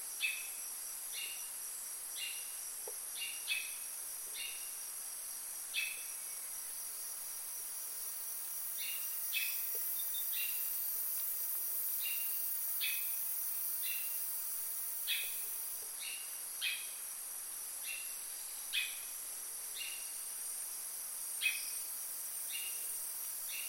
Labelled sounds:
Black-headed Antbird (Percnostola rufifrons)
- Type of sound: call
- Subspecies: minor
- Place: Alto Japurá, margem direita., Brazil
- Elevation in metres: 90
- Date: 2014-08-31 11:30
- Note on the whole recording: High Japurá, right bank. 65 km from Vila Bittencourt at the border